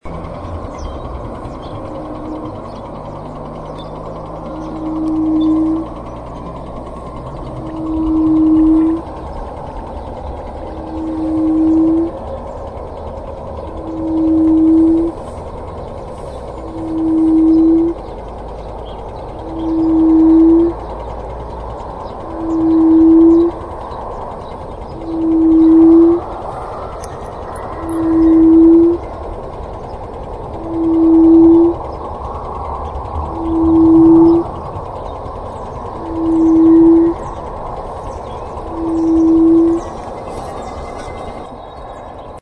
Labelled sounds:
Common Buttonquail (Turnix sylvaticus)
- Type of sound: song
- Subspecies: sylvaticus
- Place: El Jadida, Doukkala-Abda, Morocco
- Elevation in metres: 0
- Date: 2016-05-02 06:39